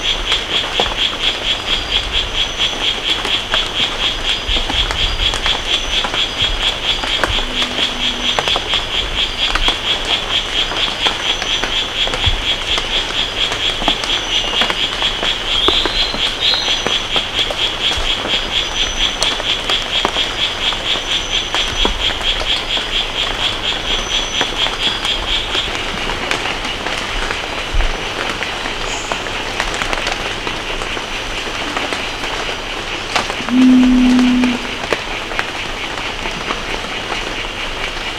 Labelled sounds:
Long-wattled Umbrellabird (Cephalopterus penduliger)
- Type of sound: song